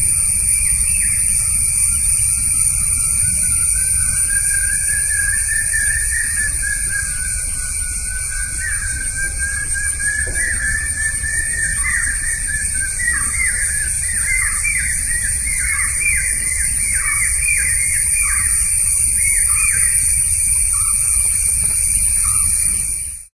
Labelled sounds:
Common Hawk-Cuckoo (Hierococcyx varius)
- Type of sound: call